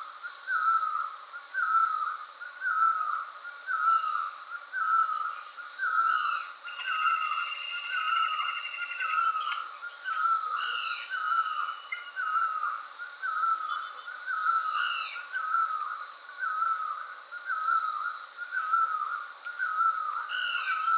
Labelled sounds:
Great Barbet (Psilopogon virens)